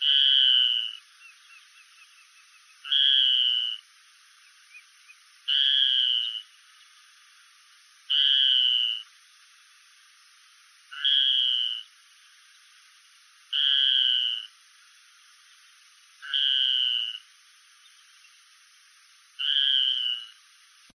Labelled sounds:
Ocellated Crake (Micropygia schomburgkii)